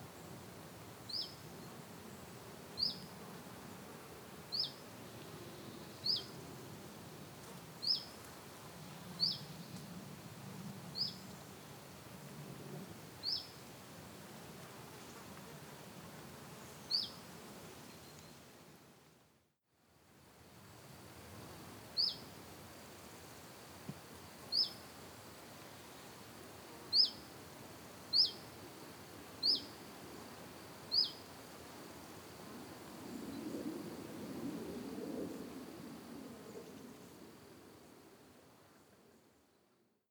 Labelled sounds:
Common Chiffchaff (Phylloscopus collybita)
- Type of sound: call